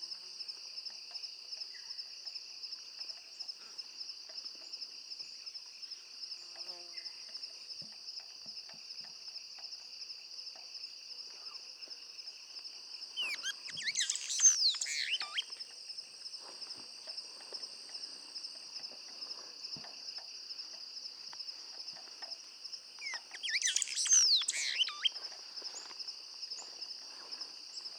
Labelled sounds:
Bar-winged Weaver (Ploceus angolensis)
- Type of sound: song